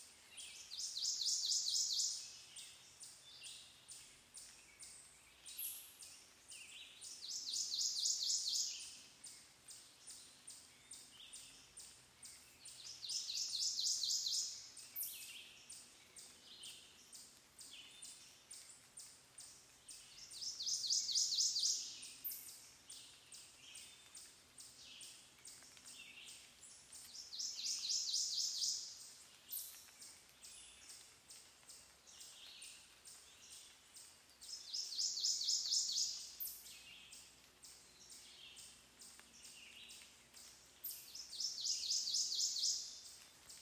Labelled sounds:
Prothonotary Warbler (Protonotaria citrea)
- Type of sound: song
- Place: ON-Norfolk, Walsingham-North Backus Woods, Canada
- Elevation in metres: 240
- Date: 2019-06-29 08:30